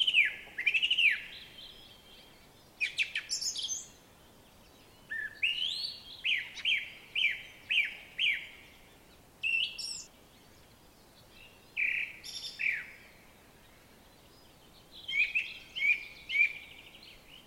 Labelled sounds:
Song Thrush (Turdus philomelos)
- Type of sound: song